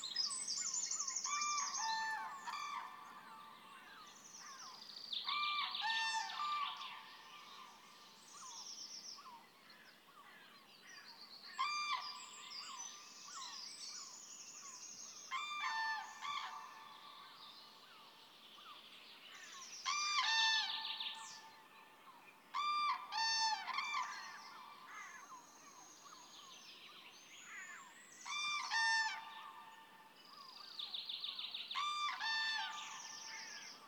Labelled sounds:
Common Crane (Grus grus)
- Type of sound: call